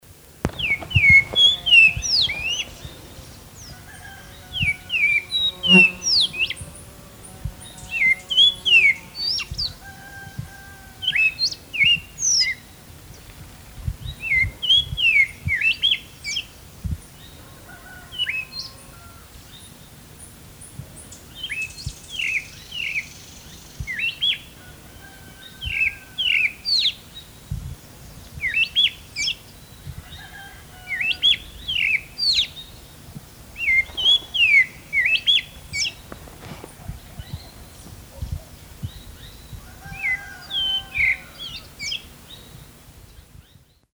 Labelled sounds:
Great Thrush (Turdus fuscater)
- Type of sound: song
- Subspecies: quindio
- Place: Carchi: Chilma, Ecuador
- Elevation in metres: 2270
- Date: 2002-03-01 06:25